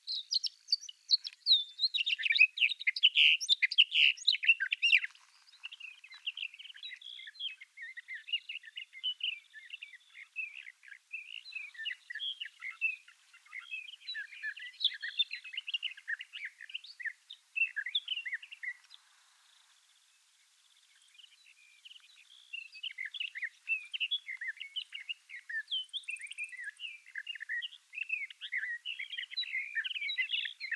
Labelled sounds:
Sage Thrasher (Oreoscoptes montanus)
- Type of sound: song